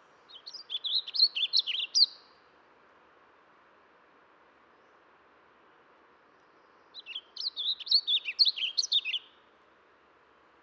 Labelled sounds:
Warbling Vireo (Vireo gilvus)
- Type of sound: song